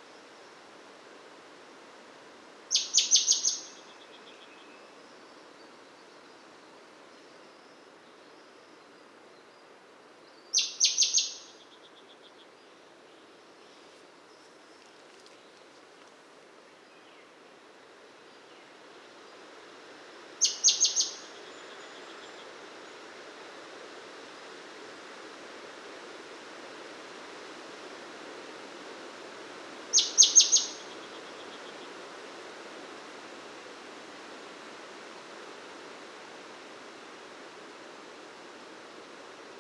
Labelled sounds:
Rufous Scrubbird (Atrichornis rufescens)
- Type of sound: Song